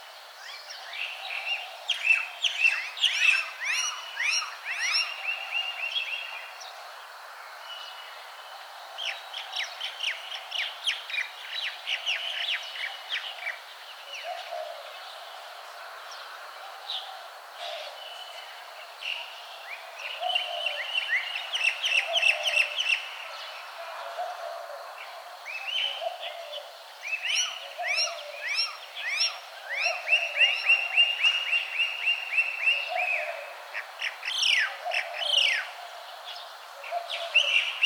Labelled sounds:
Crested Myna (Acridotheres cristatellus)